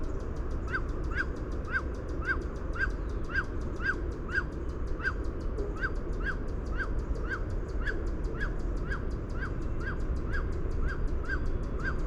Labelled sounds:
Andean Guan (Penelope montagnii)
- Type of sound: alarm call